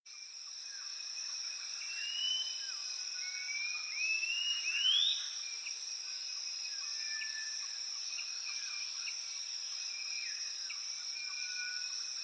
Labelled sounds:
Fraser's Rufous Thrush (Stizorhina fraseri)
- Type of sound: call, song
- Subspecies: rubicunda
- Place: Forêt d'Ebogo, Nyong-et-So, Cameroon
- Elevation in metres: 650
- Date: 2015-10-18 06:30
- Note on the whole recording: Singing shortly after dawn, calling at end of recording